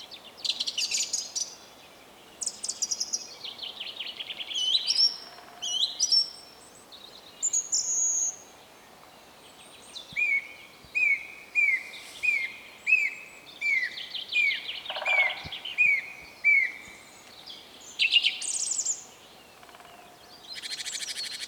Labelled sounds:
Song Thrush (Turdus philomelos)
- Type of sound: song